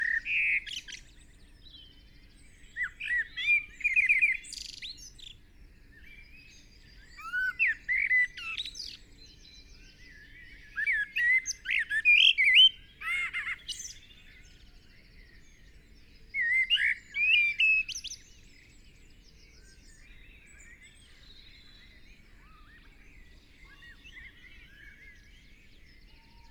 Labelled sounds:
Common Blackbird (Turdus merula)
- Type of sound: song
- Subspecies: merula
- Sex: male
- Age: adult
- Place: Ryedale District (near Helperthorpe), North Yorkshire, England, United Kingdom
- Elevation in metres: 80
- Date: 2020-04-14 06:26